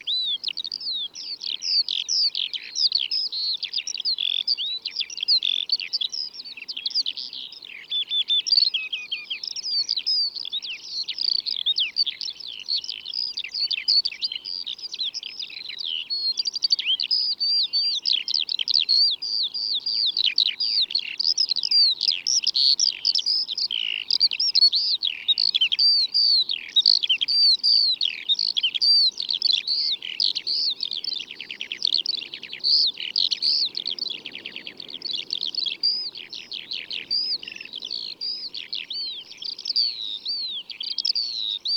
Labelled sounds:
Eurasian Skylark (Alauda arvensis)
- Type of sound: song